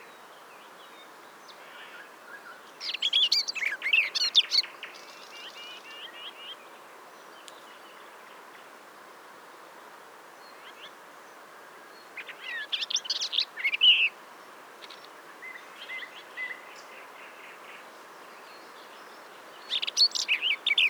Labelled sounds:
Garden Warbler (Sylvia borin)
- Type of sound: song